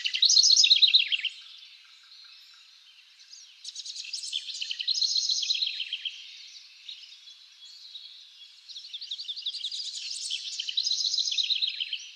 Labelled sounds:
House Wren (Troglodytes aedon)
- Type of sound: song